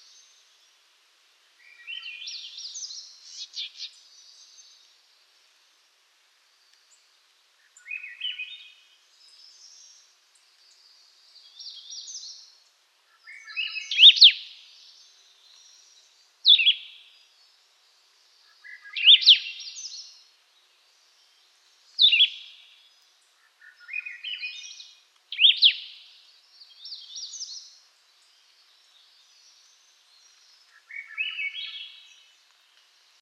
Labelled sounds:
Blue-headed Vireo (Vireo solitarius)